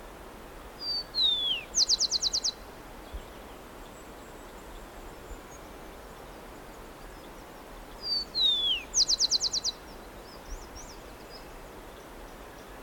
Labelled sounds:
Rufous-collared Sparrow (Zonotrichia capensis)